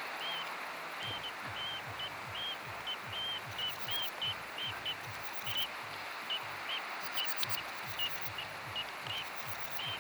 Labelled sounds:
Dunlin (Calidris alpina)